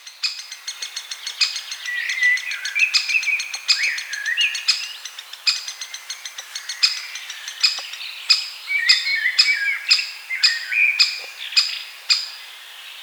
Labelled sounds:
Great Spotted Woodpecker (Dendrocopos major)
- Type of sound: begging call
- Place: Zommange, Moselle, Grand Est, France
- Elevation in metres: 220
- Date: 2017-06-04 18:00